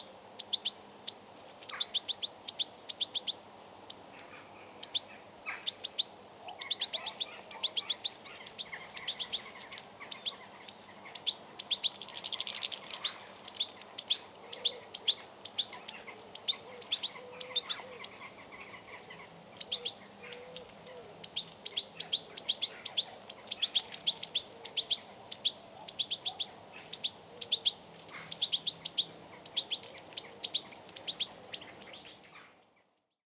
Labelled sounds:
European Goldfinch (Carduelis carduelis)
- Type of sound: begging call